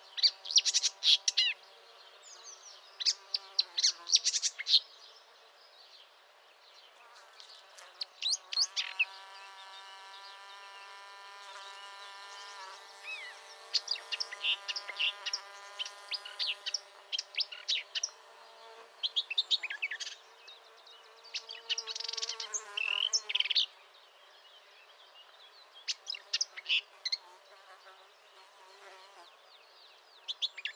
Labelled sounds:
Marsh Warbler (Acrocephalus palustris)
- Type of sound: song